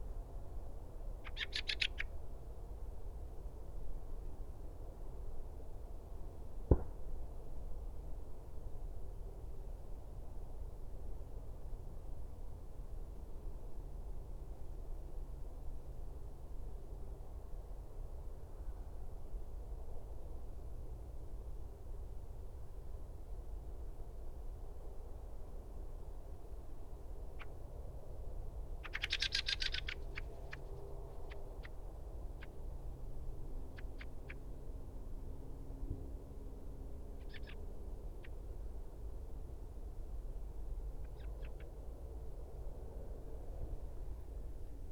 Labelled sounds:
Fieldfare (Turdus pilaris)